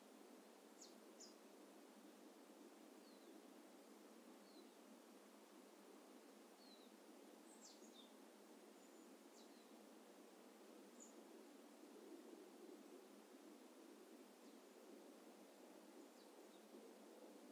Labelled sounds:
Eurasian Siskin (Spinus spinus)
- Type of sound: call, flight call
- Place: Bobingen / Schwettinger -in Bayern, Germany
- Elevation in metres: 516
- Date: 2020-11-22